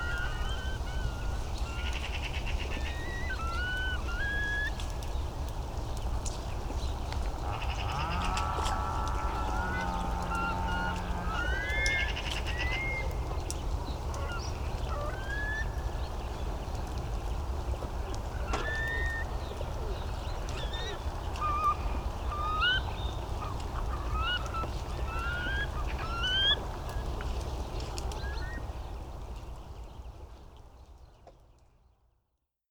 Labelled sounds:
Eurasian Curlew (Numenius arquata)
- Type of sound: call